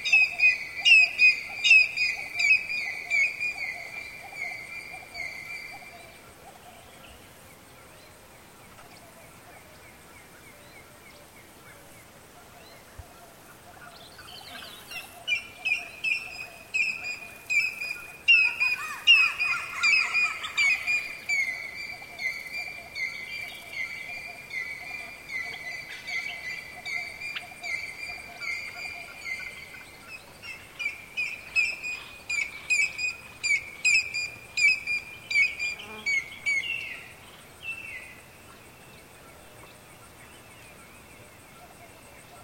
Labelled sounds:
African Grey Hornbill (Lophoceros nasutus)
- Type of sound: song